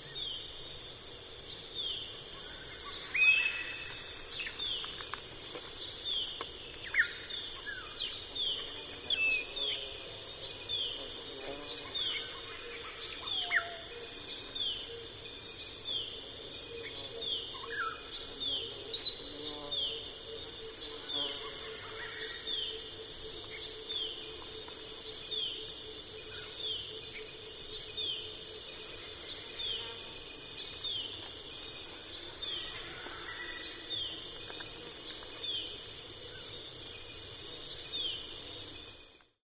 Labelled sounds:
Buff-throated Sunbird (Chalcomitra adelberti)
- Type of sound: call